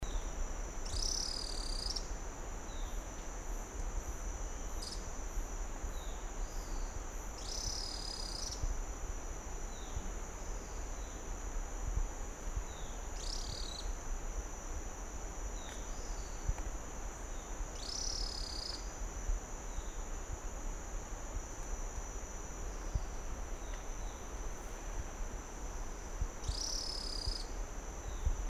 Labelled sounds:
Ecuadorian Tyrannulet (Phylloscartes gualaquizae)
- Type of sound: song
- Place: Nuevo Mundo, Resguardo Indígena Jardín de la Sierra, Orito, Putumayo, Colombia
- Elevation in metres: 815
- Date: 2016-05-24 10:00
- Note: One individual from a couple